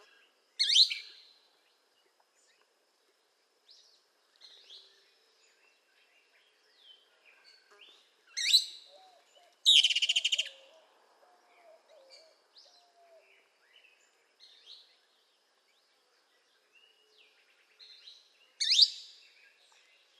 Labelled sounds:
Thick-billed Kingbird (Tyrannus crassirostris)
- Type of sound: call